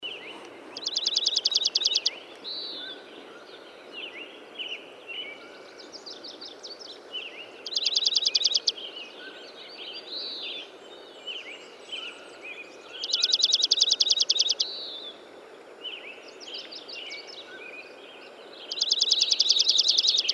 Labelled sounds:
Dark-eyed Junco (Junco hyemalis)
- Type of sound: song
- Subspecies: oreganus
- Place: Granite Springs Rd, meadow below road, El Dorado County, California, United States
- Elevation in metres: 1700
- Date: 2019-06-24 07:29